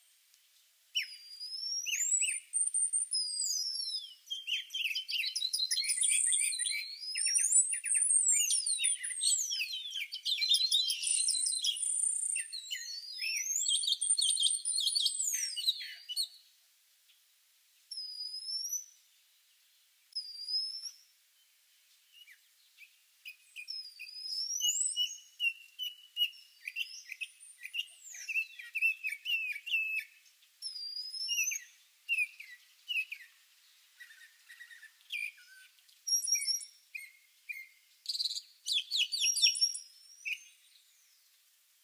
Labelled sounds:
Bronzed Cowbird (Molothrus aeneus)
- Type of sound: call, song
- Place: Homestead, Miami-Dade County, Florida, United States
- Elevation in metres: 0
- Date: 2016-03-18 13:30